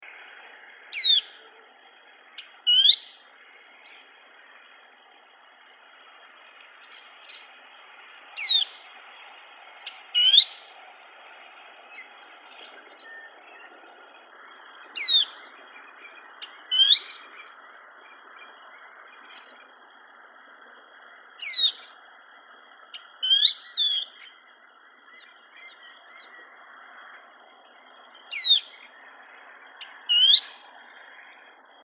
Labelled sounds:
White-lored Spinetail (Synallaxis albilora)
- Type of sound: song
- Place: rio cuiabá, Acorizal, Mato Grosso, Brazil
- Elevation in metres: 180
- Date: 2013-06-04 17:30